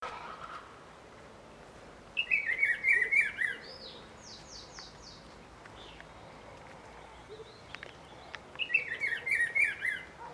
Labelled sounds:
Black-billed Peppershrike (Cyclarhis nigrirostris)
- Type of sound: song
- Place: Reserva Microcuenca San Pedro, Colombia
- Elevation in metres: 2600
- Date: 2017-03-14 07:00